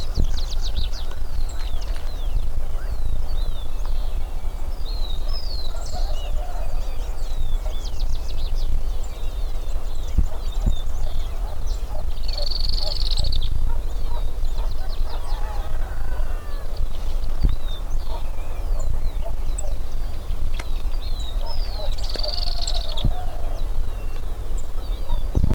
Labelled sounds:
Pale-tailed Canastero (Asthenes huancavelicae)
- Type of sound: song